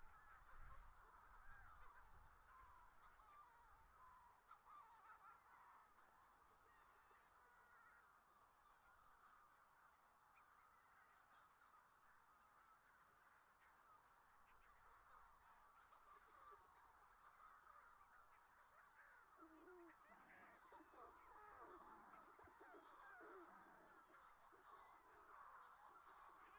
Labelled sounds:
Manx Shearwater (Puffinus puffinus)
- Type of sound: call